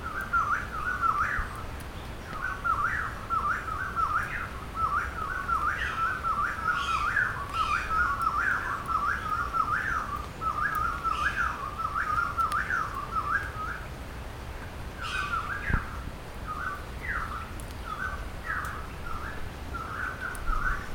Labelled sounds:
Spotted Wood Quail (Odontophorus guttatus)
- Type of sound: song